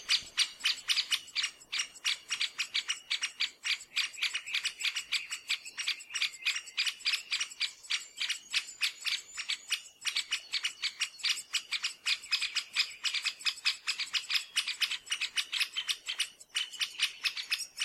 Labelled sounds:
Great Spotted Woodpecker (Dendrocopos major)
- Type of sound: alarm call, begging call
- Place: Stolowe Mts. National Park (near Kudowa-Zdrój), Kłodzko County, Lower Silesian Voivodeship, Poland
- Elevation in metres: 750
- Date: 2014-06-04 18:30